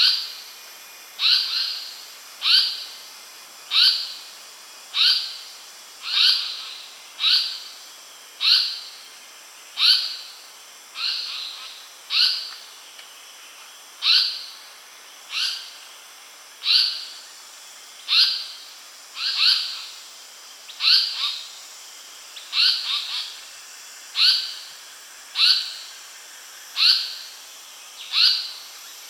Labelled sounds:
Blyth's Paradise Flycatcher (Terpsiphone affinis)